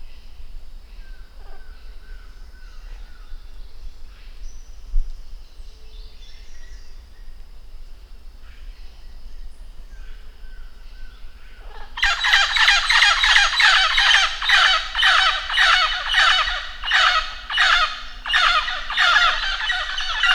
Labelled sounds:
Southern Mealy Amazon (Amazona farinosa)
- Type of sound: song